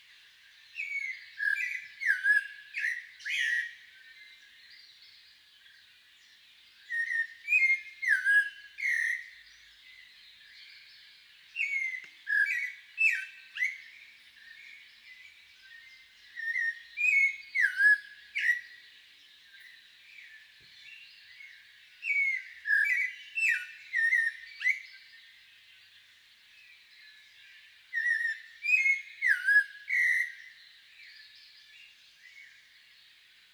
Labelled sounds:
Rufous-backed Thrush (Turdus rufopalliatus)
- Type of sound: song
- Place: MEX, Oax, oaxaca Jardin Botanico, Mexico
- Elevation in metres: 1600
- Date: 2021-05-30 06:30
- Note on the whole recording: wildtronics mono amplified TAscam Dr05 I think it is a Rufous-backed Robin for the "flat" sonogram